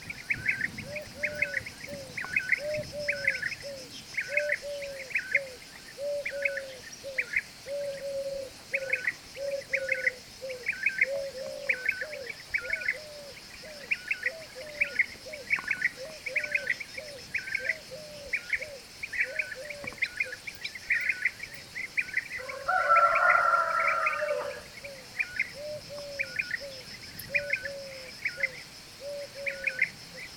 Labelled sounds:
European Bee-eater (Merops apiaster)
- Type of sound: call